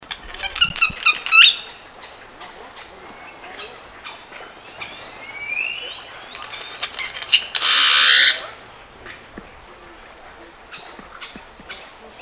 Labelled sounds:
Great-tailed Grackle (Quiscalus mexicanus)
- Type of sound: song
- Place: La Laguna Lodge, Lake Atitlan, Guatemala
- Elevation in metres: 1600
- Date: 2013-03-09 10:30
- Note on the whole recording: Several birds foraging around the grounds of the lodge and in the trees next to the lake